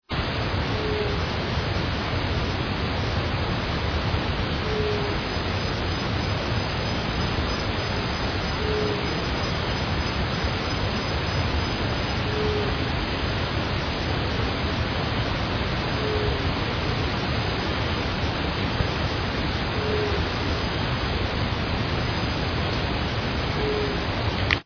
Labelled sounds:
Lined Quail-Dove (Zentrygon linearis)
- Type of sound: song
- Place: Monumento Natural Cerro Maria Lionza, Yaracuy, Venezuela
- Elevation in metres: 700
- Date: 2019-02-10 10:11
- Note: Ecotono entre bosque siempreverde y bosque nublado, epoca seca